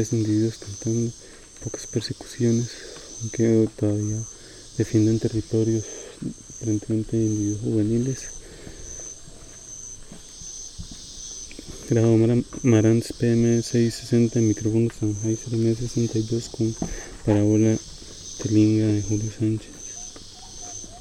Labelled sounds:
Long-billed Hermit (Phaethornis longirostris)
- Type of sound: song